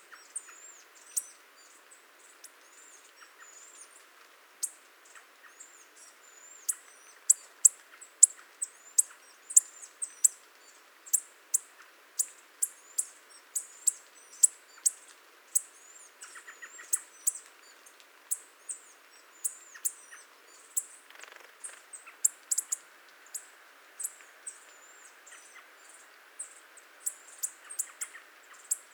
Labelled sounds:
Pardusco (Nephelornis oneilli)
- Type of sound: call